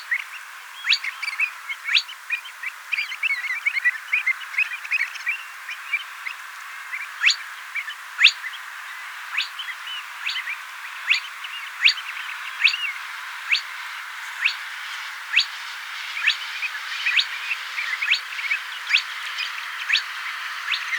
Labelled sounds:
Spotted Crake (Porzana porzana)
- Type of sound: song